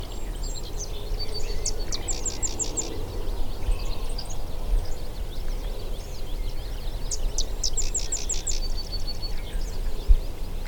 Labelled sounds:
Sedge Wren (Cistothorus stellaris)
- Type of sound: song
- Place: United States Michigan, Waterloo SRA, United States
- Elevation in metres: 250
- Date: 2008-07-18